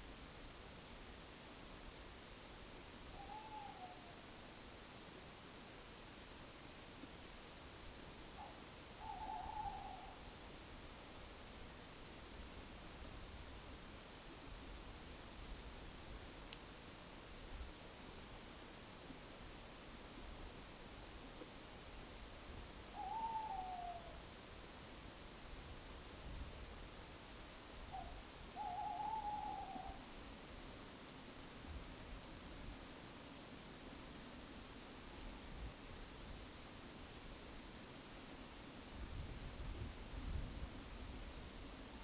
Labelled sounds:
Tawny Owl (Strix aluco)